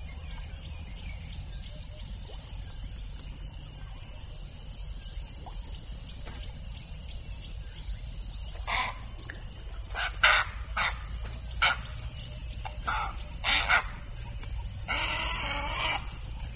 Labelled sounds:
Grey Heron (Ardea cinerea)
- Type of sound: call